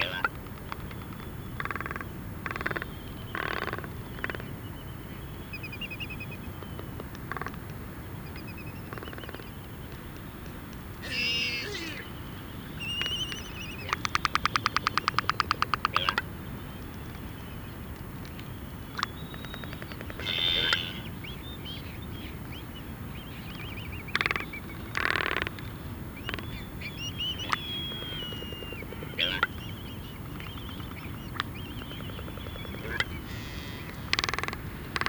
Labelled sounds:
Black-footed Albatross (Phoebastria nigripes)
- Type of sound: call